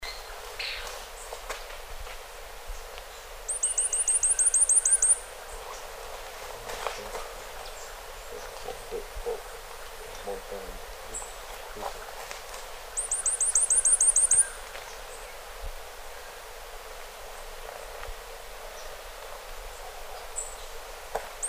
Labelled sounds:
Fawn-breasted Tanager (Pipraeidea melanonota)
- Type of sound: song
- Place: R. N. Rio Blanco, Caldas, Colombia
- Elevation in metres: 2500
- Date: 2007-05-28 08:02